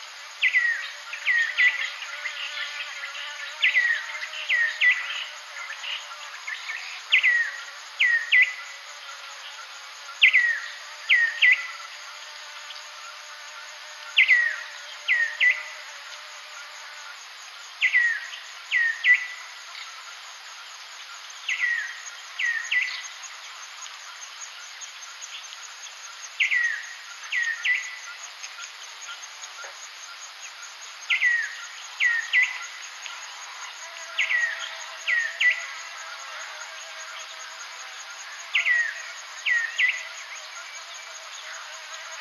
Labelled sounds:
African Emerald Cuckoo (Chrysococcyx cupreus)